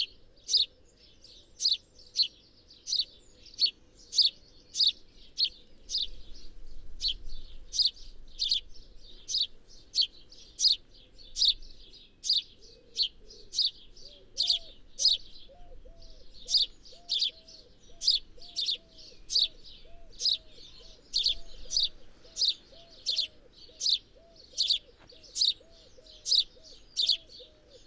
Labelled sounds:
House Sparrow (Passer domesticus)
- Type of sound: song